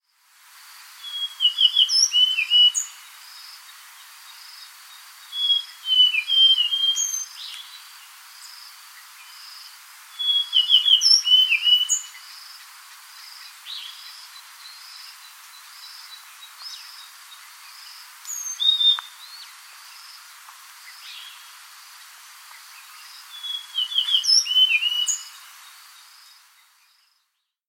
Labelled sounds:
Brown Scrub Robin (Cercotrichas signata)
- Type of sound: song
- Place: Near Martindale, Eastern Cape, South Africa
- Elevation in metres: 240
- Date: 2017-01-07 12:22